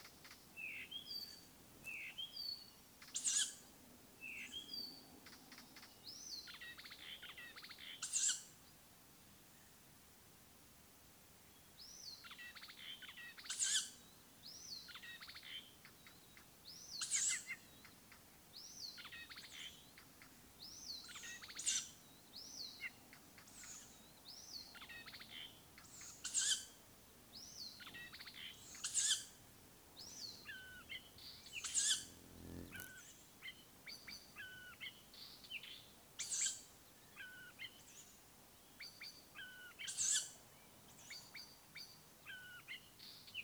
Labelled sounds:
Tawny Owl (Strix aluco)
- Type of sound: begging call